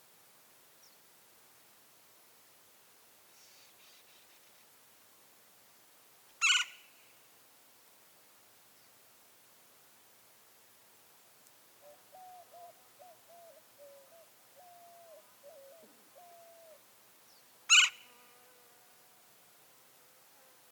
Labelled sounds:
Gila Woodpecker (Melanerpes uropygialis)
- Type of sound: call